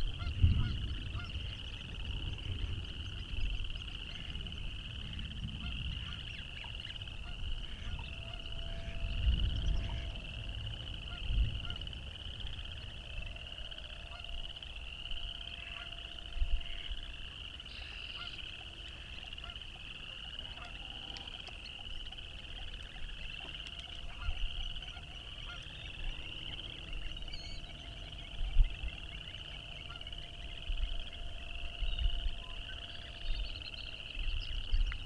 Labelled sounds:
Sanderling (Calidris alba)
- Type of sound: call